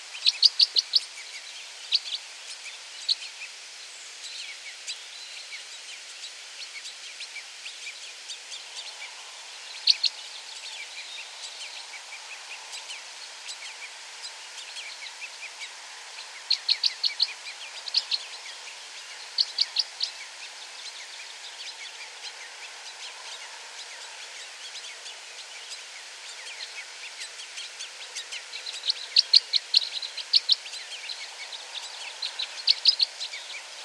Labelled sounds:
Red Crossbill (Loxia curvirostra)
- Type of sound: call
- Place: Miesbach (near Bayrischzell), Oberbayern, Bayern, Germany
- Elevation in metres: 850
- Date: 2019-05-30 08:00